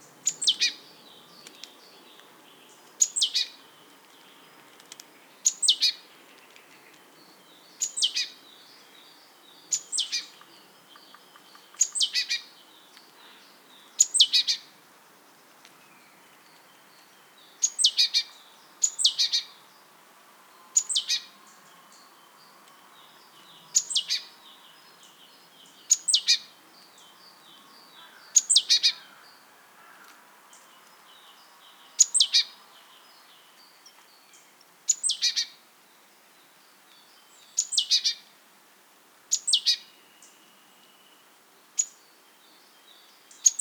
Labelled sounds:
Great Tit (Parus major)
- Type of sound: alarm call